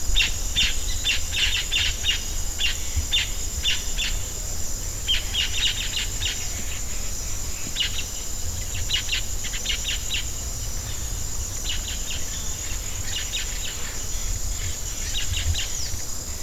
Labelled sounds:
Scaly-headed Parrot (Pionus maximiliani)
- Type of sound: flight call
- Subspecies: melanoblepharus
- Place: Rua Itália, Niterói, Rio de Janeiro, Brazil
- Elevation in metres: 90
- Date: 2021-02-20 08:40